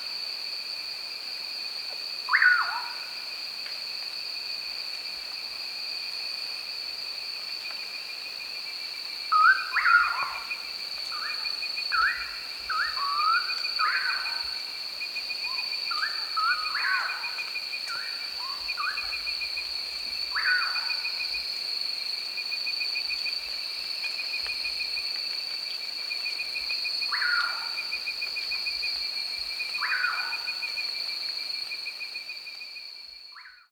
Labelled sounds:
Short-tailed Nighthawk (Lurocalis semitorquatus)